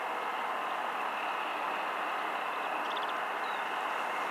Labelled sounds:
Snow Bunting (Plectrophenax nivalis)
- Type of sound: flight call
- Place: Kortrijk, West-Vlaanderen, Vlaanderen, Belgium
- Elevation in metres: 50
- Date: 2017-11-07 09:00